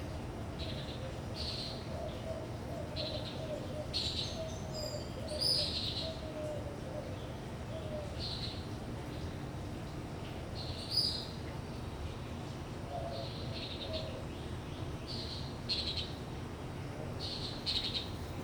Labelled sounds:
Antillean Nighthawk (Chordeiles gundlachii)
- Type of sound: call